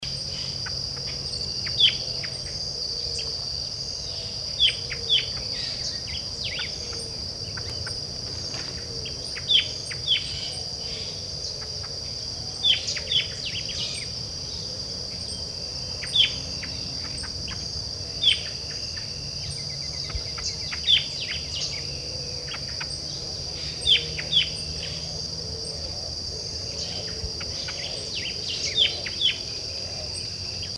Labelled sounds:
Chiguanco Thrush (Turdus chiguanco)
- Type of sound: call, calls
- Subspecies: anthracinus
- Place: Córdoba: Embalse, Argentina
- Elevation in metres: 537
- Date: 2015-02-02 08:00